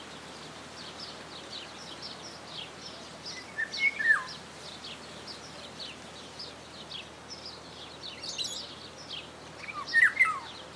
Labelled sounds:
Eurasian Golden Oriole (Oriolus oriolus)
- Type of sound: song